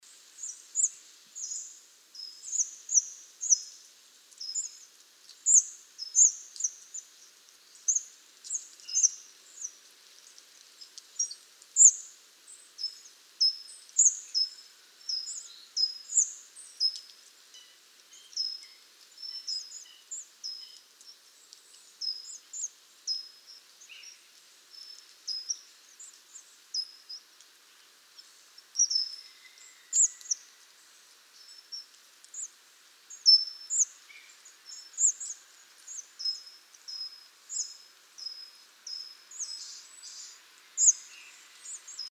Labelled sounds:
Hawfinch (Coccothraustes coccothraustes)
- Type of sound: call
- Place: Cerfontaine, Namur, Belgium
- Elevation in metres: 240
- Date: 2021-02-02